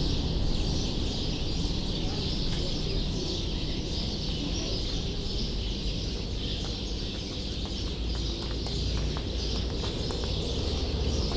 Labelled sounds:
House Sparrow (Passer domesticus)
- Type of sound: song